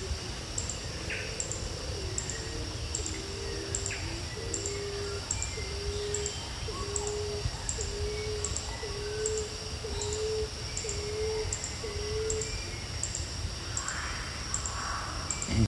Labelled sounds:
Pacific Emerald Dove (Chalcophaps longirostris)
- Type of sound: song